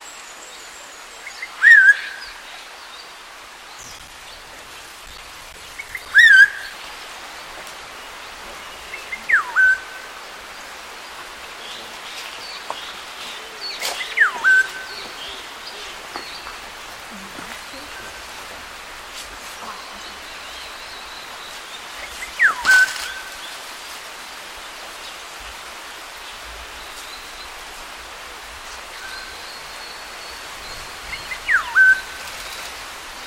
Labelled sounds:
Wetar Oriole (Oriolus finschi)
- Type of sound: song
- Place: Wetar Island, Indonesia
- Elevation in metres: 190
- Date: 2014-10-11 09:00